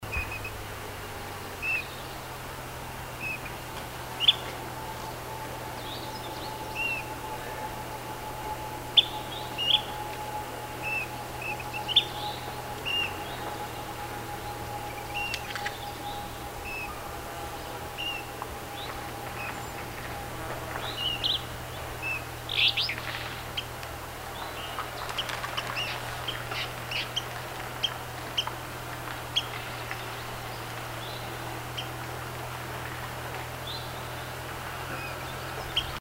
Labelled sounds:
Alder Flycatcher (Empidonax alnorum)
- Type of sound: call, song
- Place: Carver's Gap Parking area, Roan Mountain State Park, North Carolina, United States
- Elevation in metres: 1700
- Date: 2013-05-27 08:30